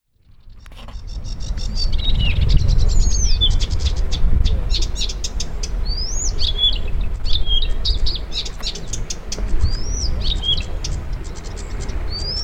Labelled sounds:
Blyth's Reed Warbler (Acrocephalus dumetorum)
- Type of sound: song
- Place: Great Britain (near Paston), Norfolk, England, United Kingdom
- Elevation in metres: 10
- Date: 2020-06-09 12:30
- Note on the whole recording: Vagrant singing from willow thicket beside rural canel